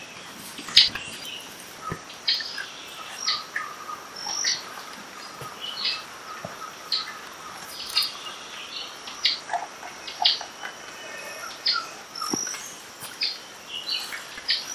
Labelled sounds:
Guianan Tyrannulet (Zimmerius acer)
- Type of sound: song
- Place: Presidente Figueiredo, Amazonas, Brazil
- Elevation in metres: 70
- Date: 2019-08-01 7:59